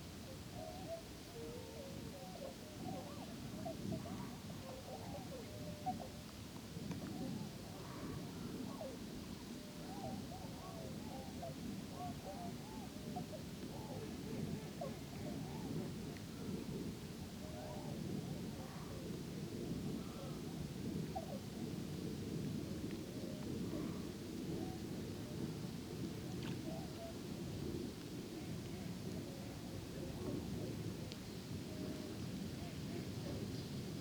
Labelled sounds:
Tundra Swan (Cygnus columbianus)
- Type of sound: song